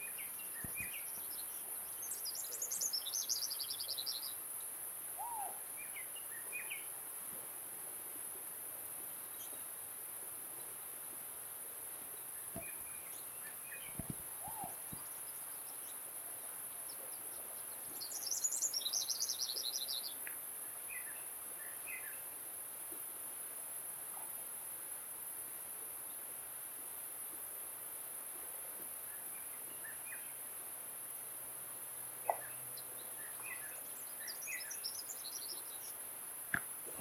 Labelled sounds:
Northern Double-collared Sunbird (Cinnyris reichenowi)
- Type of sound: song
- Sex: male
- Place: Naro Maro River Lodge, Kenya
- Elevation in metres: 2155
- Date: 2023-04-07 17:00